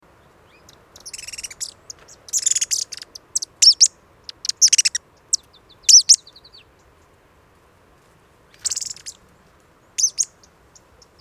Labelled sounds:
Agile Tit-Tyrant (Uromyias agilis)
- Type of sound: call
- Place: Acanama, Loja, Ecuador
- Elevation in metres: 3100
- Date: 2010-08-03 13:00
- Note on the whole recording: calls from an agitated pair of birds